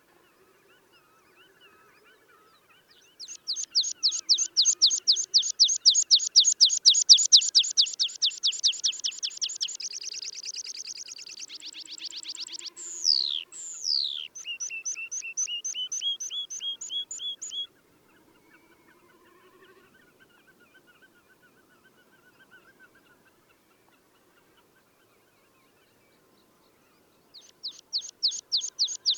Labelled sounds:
Meadow Pipit (Anthus pratensis)
- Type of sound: song